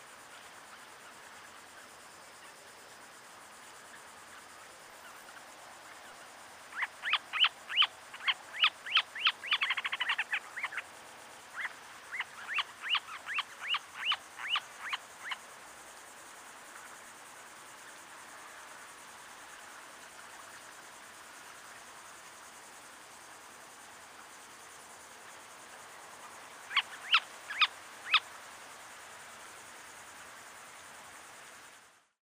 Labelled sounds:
Semipalmated Plover (Charadrius semipalmatus)
- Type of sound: call